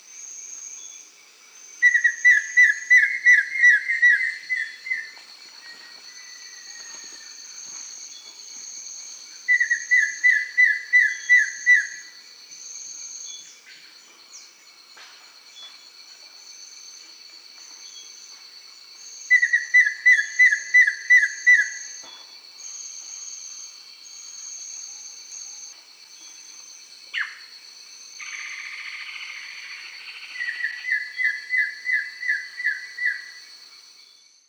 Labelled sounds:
Goeldi's Antbird (Percnostola goeldii)
- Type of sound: song